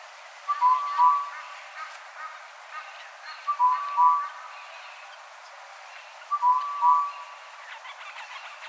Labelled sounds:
Tropical Boubou (Laniarius major)
- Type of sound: song
- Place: Maiella (near Kongoni), Naivasha, Nakuru County, Kenya
- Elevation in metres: 1900
- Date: 2022-04-12 16:00
- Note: song, possibly a duet